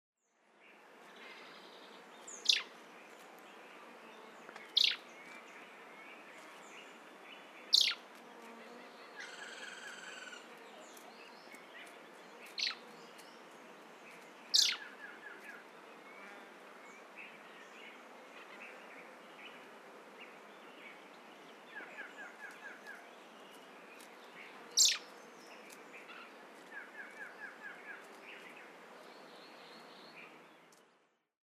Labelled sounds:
Scalloped Woodcreeper (Lepidocolaptes falcinellus)
- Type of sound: call
- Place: Delfim Moreira, Delfim Moreira, Minas Gerais, Brazil
- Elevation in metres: 1800
- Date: 2015-01-18 08:07